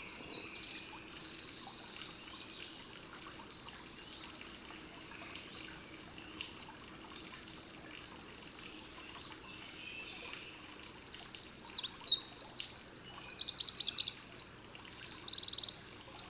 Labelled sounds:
Eurasian Wren (Troglodytes troglodytes)
- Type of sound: song